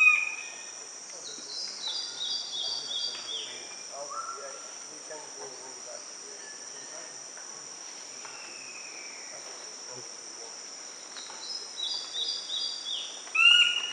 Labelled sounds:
Blue-black Kingfisher (Todiramphus nigrocyaneus)
- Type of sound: song